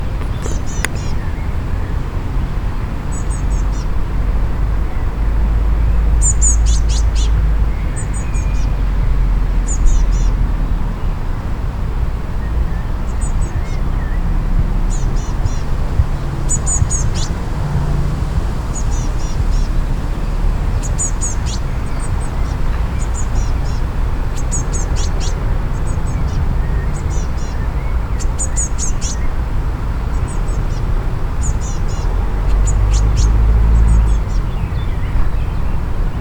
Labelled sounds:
Eurasian Blue Tit (Cyanistes caeruleus)
- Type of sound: begging call, call
- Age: juvenile
- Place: Oldenburg (Oldb), Germany
- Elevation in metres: 0
- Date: 2016-06-05
- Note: juveniles looking out of a nesting box and calling